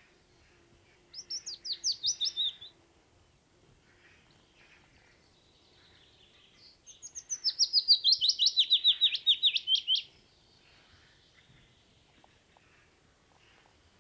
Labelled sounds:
Willow Warbler (Phylloscopus trochilus)
- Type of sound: song